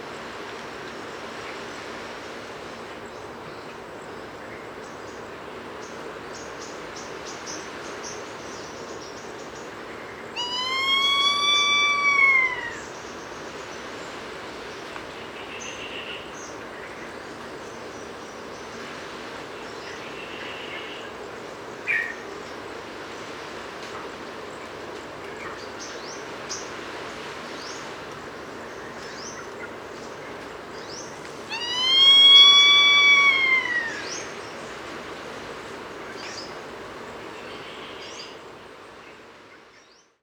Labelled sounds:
Philippine Megapode (Megapodius cumingii)
- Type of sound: song